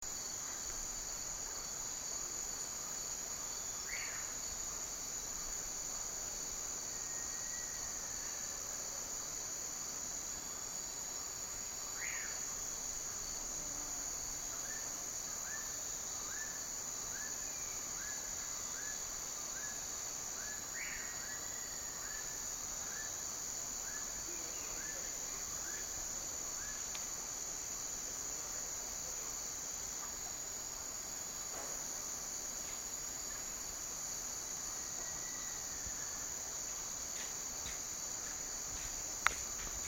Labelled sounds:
Pauraque (Nyctidromus albicollis)
- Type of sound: song
- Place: Darién Province (Cana mine camp), Panama
- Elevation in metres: 500
- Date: 2019-12-13 22:23